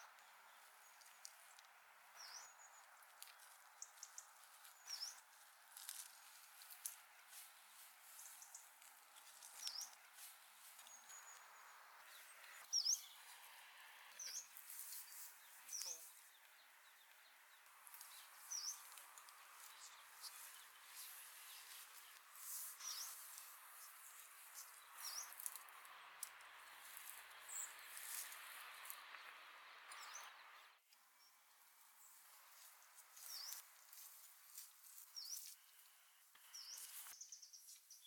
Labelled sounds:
Yellow-browed Warbler (Phylloscopus inornatus)
- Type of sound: call